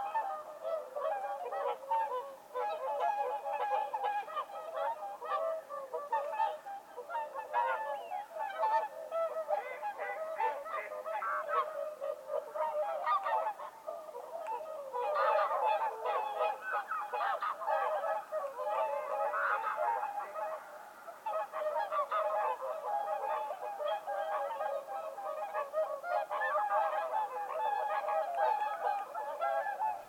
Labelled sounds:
Whooper Swan (Cygnus cygnus)